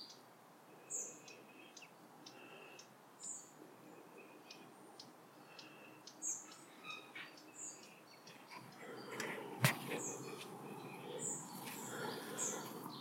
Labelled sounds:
Spotted Flycatcher (Muscicapa striata)
- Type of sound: call